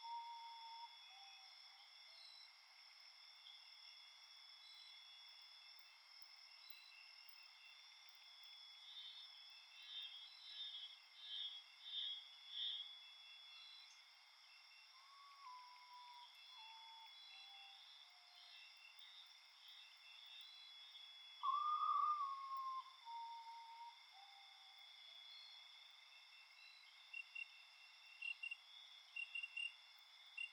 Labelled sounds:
Common Potoo (Nyctibius griseus)
- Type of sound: song